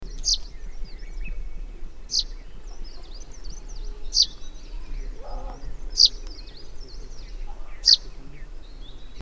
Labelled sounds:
Russet Sparrow (Passer cinnamomeus)
- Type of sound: call
- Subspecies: cinnamomeus
- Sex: male
- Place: Devalsari, Uttarakhand, India
- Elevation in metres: 1650
- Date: 2018-03-18 07:23
- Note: Bird calling near a prospective nesting site, under a roof of building